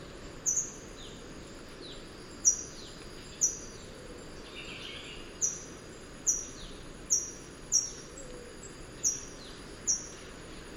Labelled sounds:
Arafura Fantail (Rhipidura dryas)
- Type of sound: call
- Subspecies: henrici
- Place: Kai Kecil, Indonesia
- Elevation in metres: 10
- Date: 2017-08-15 08:30